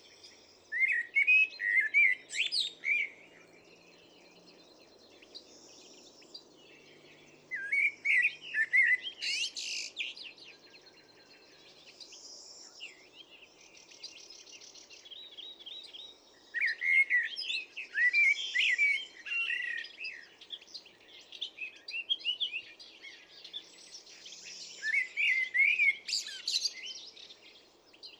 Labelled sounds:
Common Blackbird (Turdus merula)
- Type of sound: song